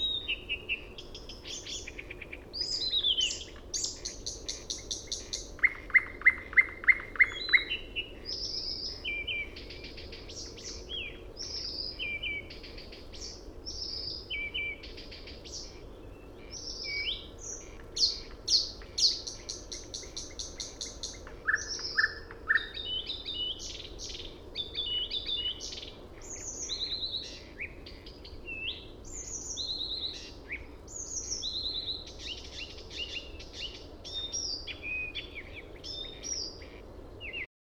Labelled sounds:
Blyth's Reed Warbler (Acrocephalus dumetorum)
- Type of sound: song